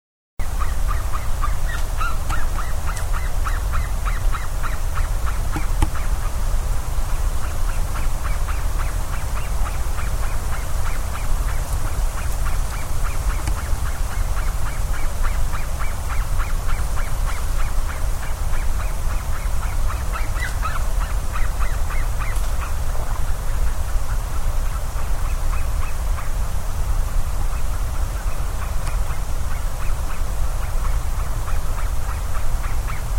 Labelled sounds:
Andean Guan (Penelope montagnii)
- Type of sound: song
- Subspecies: brooki
- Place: La Libertad, Cañar, Ecuador
- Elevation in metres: 3300
- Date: 2002-08-19 17:30